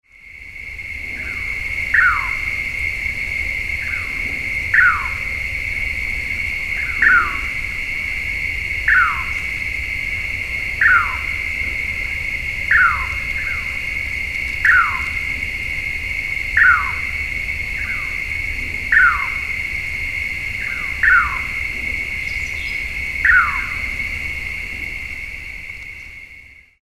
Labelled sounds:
Eared Poorwill (Nyctiphrynus mcleodii)
- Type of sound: song
- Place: Montitlán, Cuauhtémoc Municipality, Colima, Colima, Mexico
- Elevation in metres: 2000
- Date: 2021-04-17 01:30